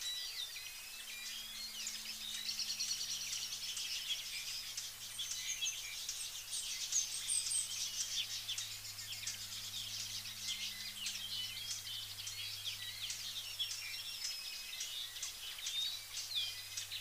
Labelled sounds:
Common Linnet (Linaria cannabina)